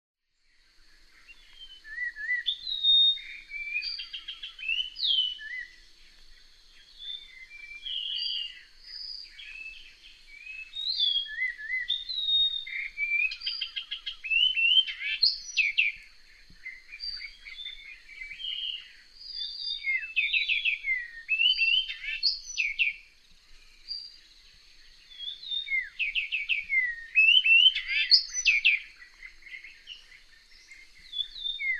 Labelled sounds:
Mountain Yellow Warbler (Iduna similis)
- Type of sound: song
- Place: Ruhija, Bwindi Impenetrable Forest, Kisoro, Western Region, Uganda
- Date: 2022-06-29 15:00
- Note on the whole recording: Two birds countersinging